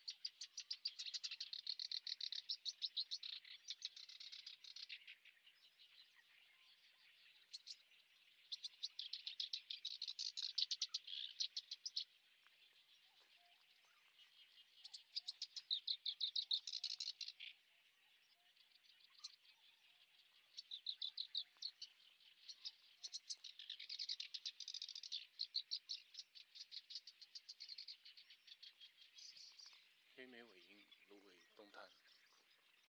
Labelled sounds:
Black-browed Reed Warbler (Acrocephalus bistrigiceps)
- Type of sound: song